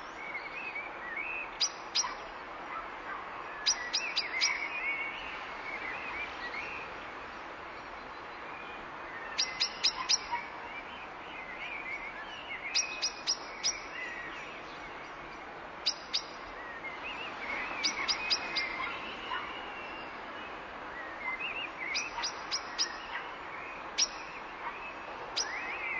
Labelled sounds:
Common Blackbird (Turdus merula)